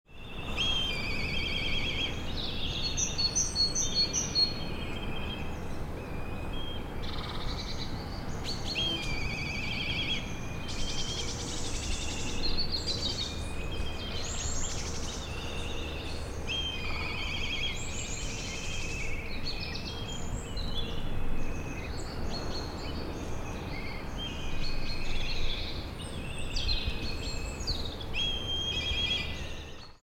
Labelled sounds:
Black Kite (Milvus migrans)
- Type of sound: call
- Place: Domaine de Ripaille, Haute-Savoie, Rhone-Alpes, France
- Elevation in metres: 400
- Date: 2013-04-17